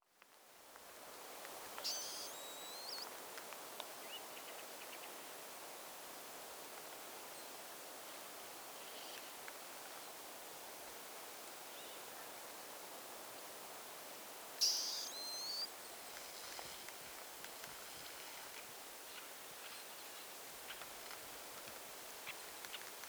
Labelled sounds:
Crag Chilia (Ochetorhynchus melanurus)
- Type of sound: call
- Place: Paso San Pedro-Vergara (Cruce Planchon), Chile
- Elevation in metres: 1700
- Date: 2023-04-09 11:30